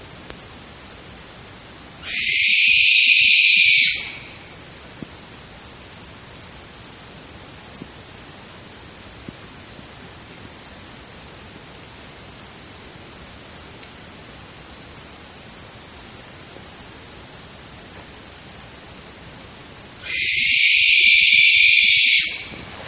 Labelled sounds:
Greater Sooty Owl (Tyto tenebricosa)
- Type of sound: call
- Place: Mt Glorious, Australia
- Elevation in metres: 650
- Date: 2014-12-18 21:07
- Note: Individual calling constantly from a high position in a large eucalyptus tree. Calm conditions following earlier rain and strong winds. Recorded with phone